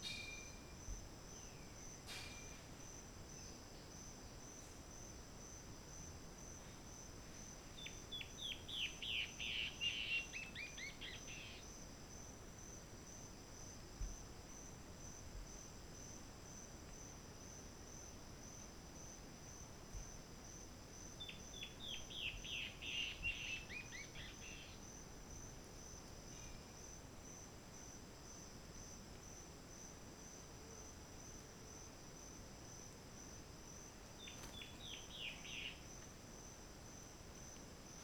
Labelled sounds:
Peruvian Warbling Antbird (Hypocnemis peruviana)
- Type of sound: song